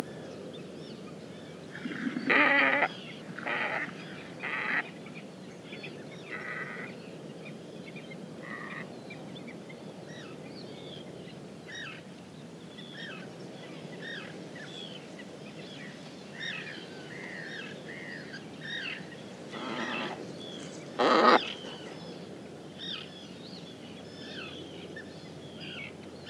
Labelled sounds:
Glossy Ibis (Plegadis falcinellus)
- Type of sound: flight call
- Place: Carne, Wexford, County Wexford, Ireland
- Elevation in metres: 0
- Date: 2022-07-17 05:45